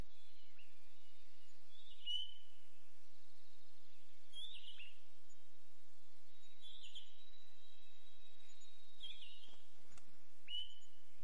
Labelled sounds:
Pine Grosbeak (Pinicola enucleator)
- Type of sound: song
- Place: Division No. 10, Subd. C (near Happy Valley-Goose Bay), Division No. 10, Newfoundland and Labrador, Canada
- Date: 2017-06-15 03:00
- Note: A Pine Grosbeak 'warming up' to a full song sequence